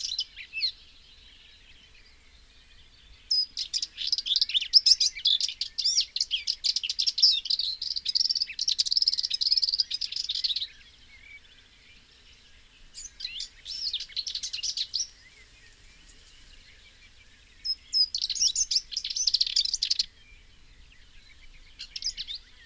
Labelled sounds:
Eastern Subalpine Warbler (Curruca cantillans)